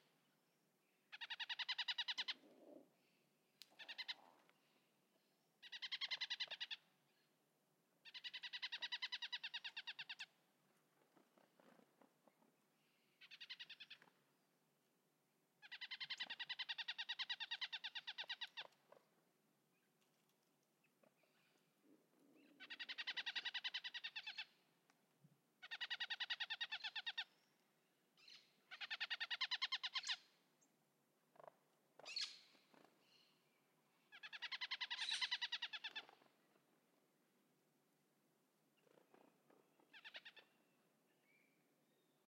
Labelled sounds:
Black-bellied Antwren (Formicivora melanogaster)
- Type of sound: song